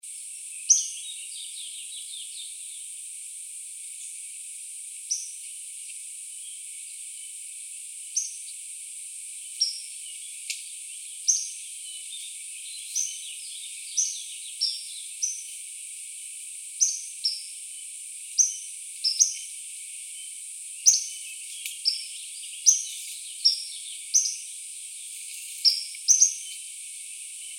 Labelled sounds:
White-tailed Crested Flycatcher (Elminia albonotata)
- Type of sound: song
- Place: Chowo Forest patch, Nyika NP, Malawi
- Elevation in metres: 2200
- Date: 2017-12-03 10:00